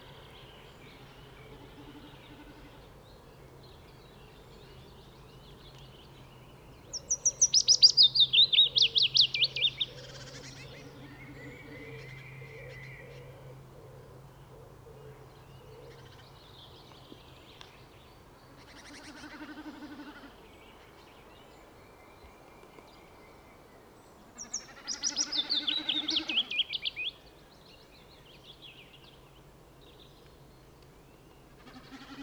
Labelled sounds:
Willow Warbler (Phylloscopus trochilus)
- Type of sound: song